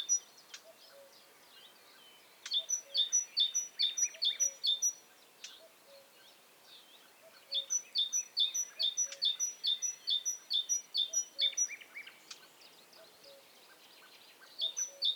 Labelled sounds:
Great Tit (Parus major)
- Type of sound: song